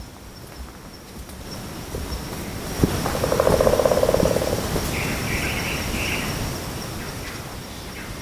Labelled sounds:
Lineated Woodpecker (Dryocopus lineatus)
- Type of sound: drumming
- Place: Parque Provincial Cruce Caballero, Misiones, Argentina
- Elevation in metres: 650
- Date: 2019-03-24 10:30